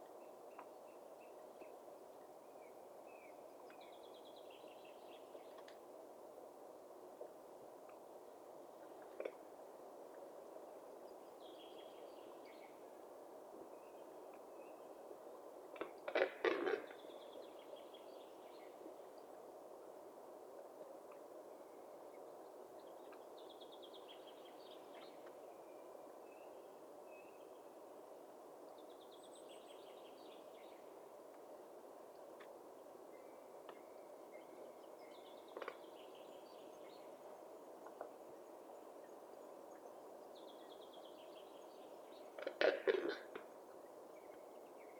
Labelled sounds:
Western Capercaillie (Tetrao urogallus)